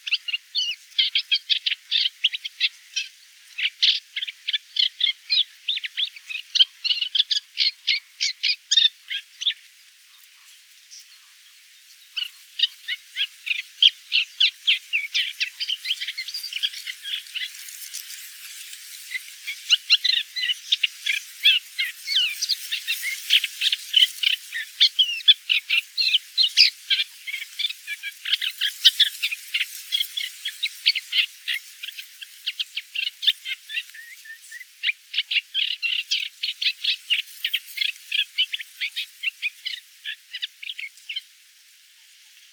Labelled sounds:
Moustached Warbler (Acrocephalus melanopogon)
- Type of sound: song